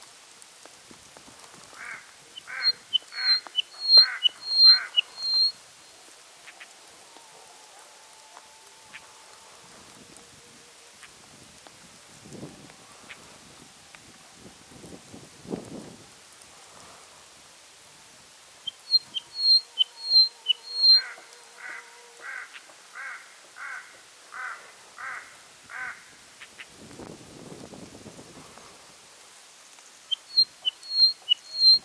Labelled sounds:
Upland Pipit (Anthus sylvanus)
- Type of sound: song
- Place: Cheer Pheasant overlook, Pangot, Uttarakhand, India
- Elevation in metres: 2300
- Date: 2017-02-12 10:30
- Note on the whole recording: If you listen carefully, you can hear the echo of the song against the mountains